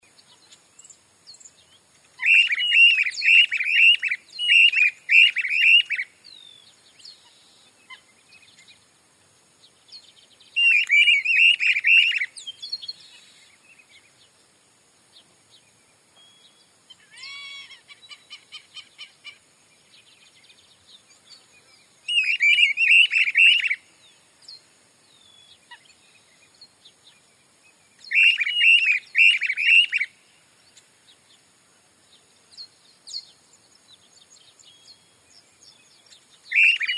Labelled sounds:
Streamer-tailed Tyrant (Gubernetes yetapa)
- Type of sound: duet, song
- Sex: female, male
- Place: Fazenda Jaborandi, Rio Camanducaia, Amparo, São Paulo, Brazil
- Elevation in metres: 750
- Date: 2014-12-14 09:00